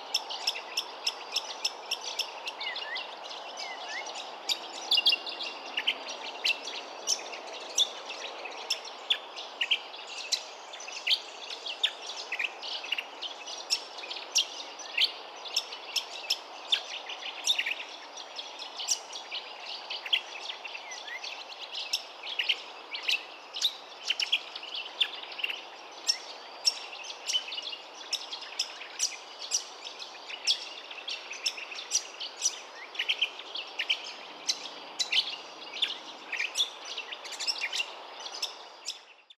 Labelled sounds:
Brown Honeyeater (Lichmera indistincta)
- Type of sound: song